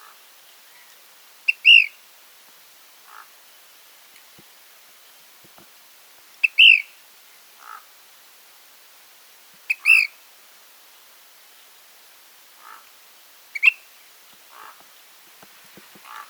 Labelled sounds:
Ash-throated Flycatcher (Myiarchus cinerascens)
- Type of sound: call